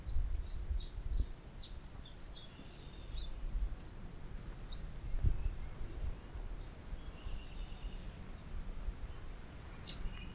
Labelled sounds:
Saw-billed Hermit (Ramphodon naevius)
- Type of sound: call, song
- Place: São Sebastião, Praia da Juréia São Paulo-SP Brasil, Brazil
- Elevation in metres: 10
- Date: 2022-09-25 12:33